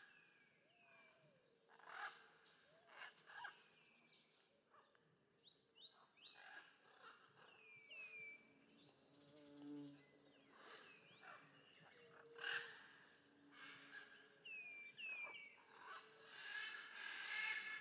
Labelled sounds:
Military Macaw (Ara militaris)
- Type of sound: call